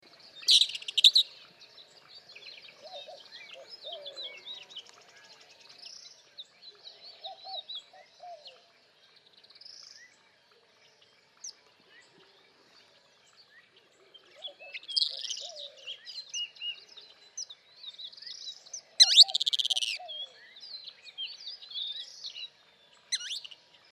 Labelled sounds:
Thick-billed Kingbird (Tyrannus crassirostris)
- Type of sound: call
- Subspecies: pompalis
- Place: Los Hornos, Cajeme, Sonora, Mexico
- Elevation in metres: 50
- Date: 2019-04-30 05:36